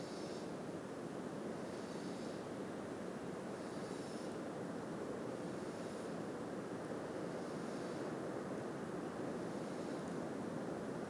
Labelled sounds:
Western Barn Owl (Tyto alba)